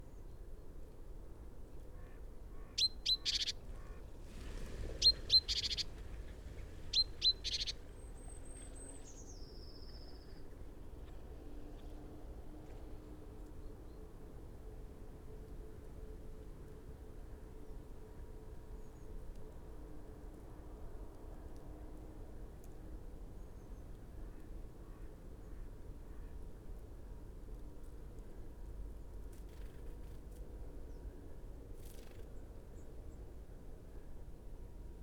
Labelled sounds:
Great Tit (Parus major)
- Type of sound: call
- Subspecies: newtoni
- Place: Ryedale District (near West Heslerton), North Yorkshire, England, United Kingdom
- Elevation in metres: 160
- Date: 2019-01-22 08:21